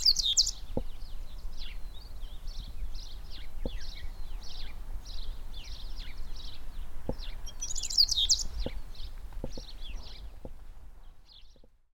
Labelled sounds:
Cinnamon-breasted Bunting (Emberiza tahapisi)
- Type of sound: song